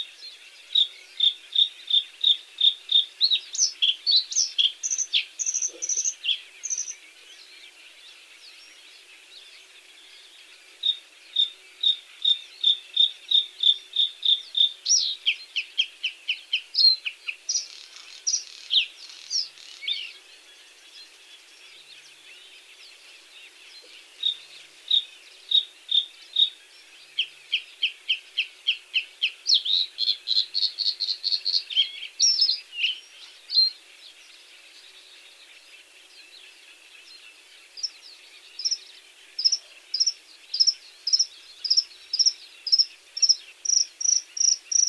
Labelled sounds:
Bluethroat (Luscinia svecica)
- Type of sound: song